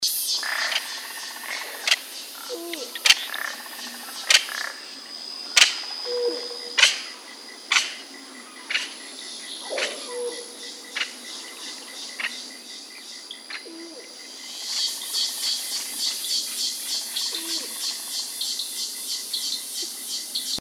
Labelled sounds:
Ringed Kingfisher (Megaceryle torquata)
- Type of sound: call
- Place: Brazil 10 km S Pocone on Transpantaneira, Mato Grosso, Brazil
- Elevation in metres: 115
- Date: 2011-02-22 18:20